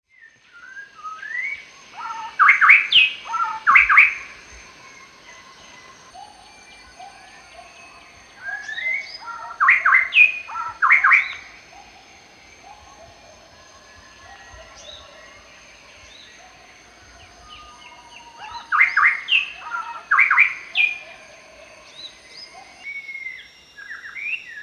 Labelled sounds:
White-crowned Shama (Copsychus stricklandii)
- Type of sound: song
- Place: Danum Valley, Sabah, Borneo, Malaysia
- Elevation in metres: 240